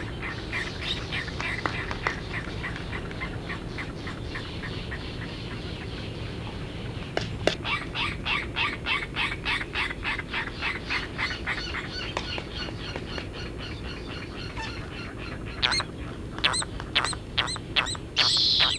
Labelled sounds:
White Tern (Gygis alba)
- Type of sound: call